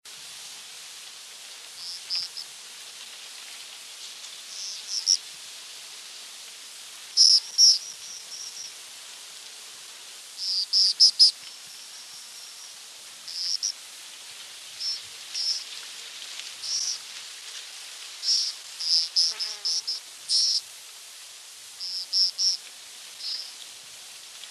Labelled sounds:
Neotropical Palm Swift (Tachornis squamata)
- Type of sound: call, song
- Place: Rio Sucuriú, Três Lagoas, Mato Grosso do Sul, Brazil
- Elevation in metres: 290
- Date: 2019-07-22 10:45
- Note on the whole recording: DCB 763-15